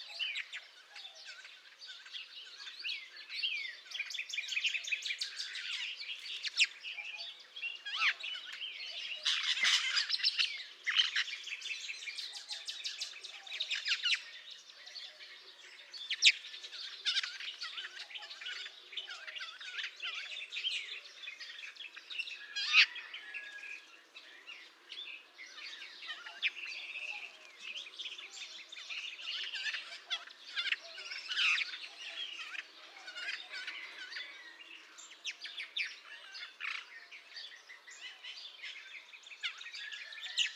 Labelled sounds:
White-fronted Amazon (Amazona albifrons)
- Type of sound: call